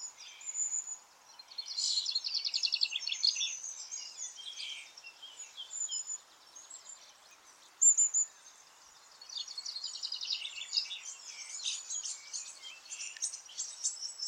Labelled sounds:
Spotless Starling (Sturnus unicolor)